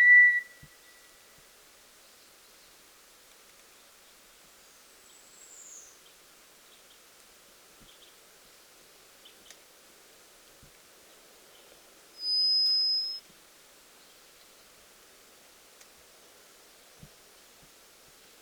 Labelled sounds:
White's Thrush (Zoothera aurea)
- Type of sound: song